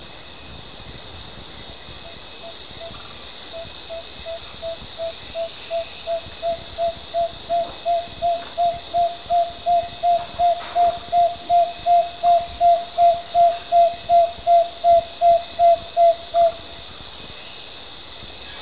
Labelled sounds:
Tawny-bellied Screech Owl (Megascops watsonii)
- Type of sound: song
- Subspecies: usta
- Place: Manu Amazonia Lodge, Cuzco, Peru
- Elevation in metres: 200
- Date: 1995-06-29 19:00
- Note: ID certainty 100%. (Archiv. tape 29 side A track 5 seq. A)